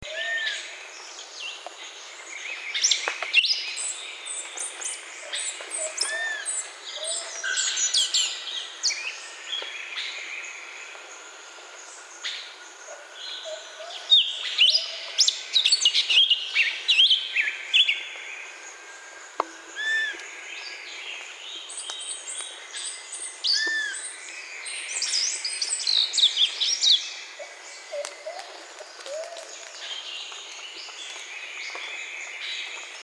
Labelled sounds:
Swainson's Flycatcher (Myiarchus swainsoni)
- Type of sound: song
- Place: São Luiz do Paraitinga, São Paulo, Brazil
- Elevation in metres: 1000
- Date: 2011-11-02 10:30